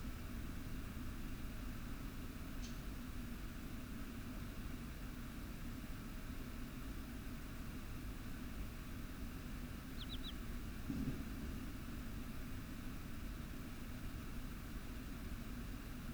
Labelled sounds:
Wood Sandpiper (Tringa glareola)
- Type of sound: nocturnal flight call